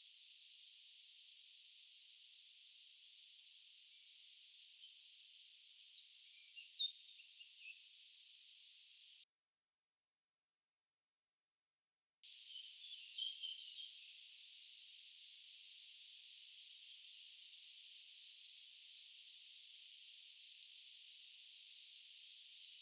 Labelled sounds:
European Robin (Erithacus rubecula)
- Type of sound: call